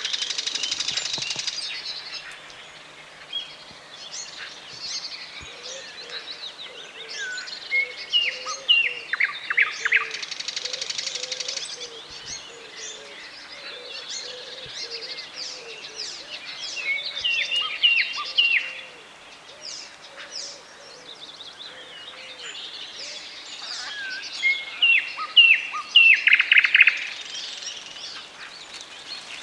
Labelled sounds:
Thrush Nightingale (Luscinia luscinia)
- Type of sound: song